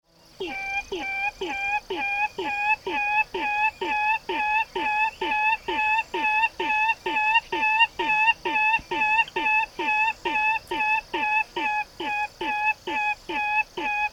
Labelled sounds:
Red-chested Flufftail (Sarothrura rufa)
- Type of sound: call
- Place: Mutinondo Wilderness area, Northern Province, Zambia
- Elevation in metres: 1500
- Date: 2021-10-09
- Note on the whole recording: agitated response to PB